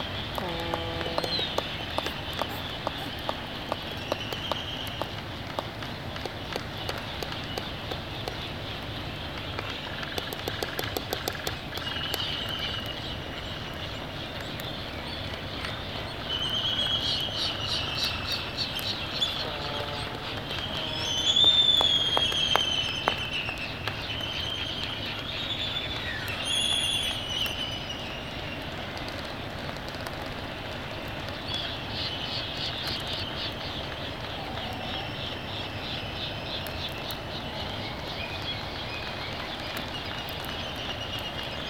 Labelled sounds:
Laysan Albatross (Phoebastria immutabilis)